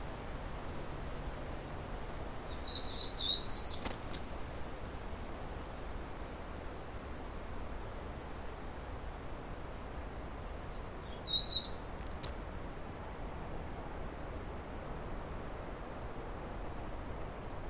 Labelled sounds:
Golden-crowned Warbler (Basileuterus culicivorus)
- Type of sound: song
- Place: Botucatu, São Paulo, Brazil
- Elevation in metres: 850
- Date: 2019-03-22 09:00